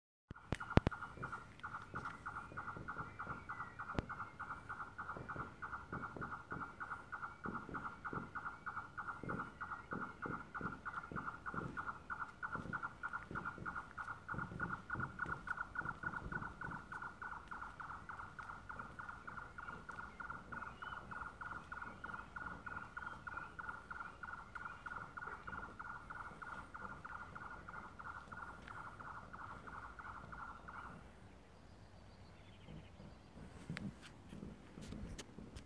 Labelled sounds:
Red-necked Nightjar (Caprimulgus ruficollis)
- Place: Vega Baja del Segura (near Albatera), Alicante, Comunidad Valenciana, Spain
- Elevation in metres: 10
- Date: 2019-05-10 23:30
- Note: This was a recording made by a friend, and neither of us can identify it. I would guess a rail or crake but can find no match. This is nocturnal. We trust it is a bird! Any help would be welcome